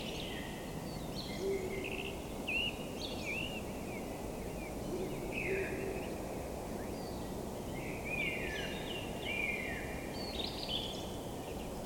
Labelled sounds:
Ural Owl (Strix uralensis)
- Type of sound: song
- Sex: male
- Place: Uppland, Sweden
- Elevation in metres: 30
- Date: 2021-04-13 19:11
- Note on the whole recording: SNR 16dB(ISO/ITU) (Strix uralensis, manuell mätning) Detta är en av sex inspelningar gjorda nära Södra Holken och de finns i Inspelningssamling 7091